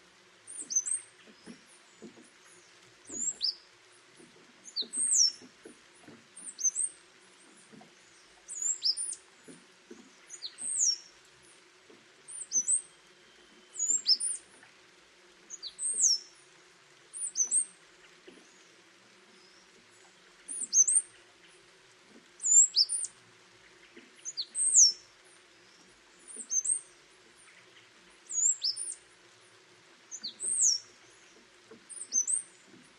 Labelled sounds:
Grey-browed Brushfinch (Arremon assimilis)
- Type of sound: song